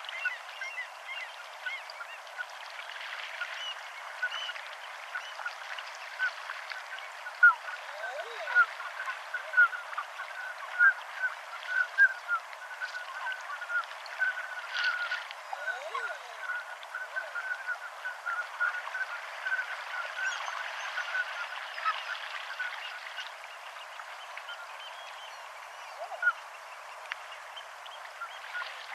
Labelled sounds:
Common Scoter (Melanitta nigra)